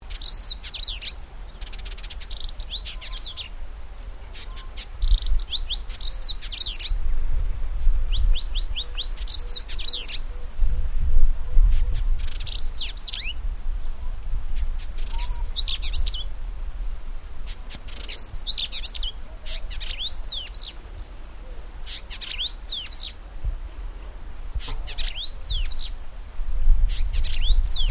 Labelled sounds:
Purple Indigobird (Vidua purpurascens)
- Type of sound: imitation, song, song & mimicry
- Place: ca. 31km W of Songea, Ruvuma Region, Tanzania
- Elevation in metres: 950
- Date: 2008-04-14 10:15